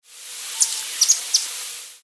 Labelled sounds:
White-crested Tyrannulet (Serpophaga subcristata)
- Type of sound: song
- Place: Acambuco, Tartagal, Salta, Argentina
- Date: 2005-09-10